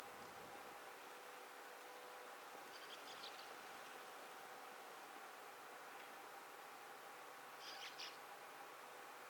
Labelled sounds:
Ring Ouzel (Turdus torquatus)
- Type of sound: nocturnal flight call
- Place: Malmö, Malmö Municipality, Skåne län, Sweden
- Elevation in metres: 10
- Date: 2023-10-06 05:10
- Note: Nocmig in central Malmö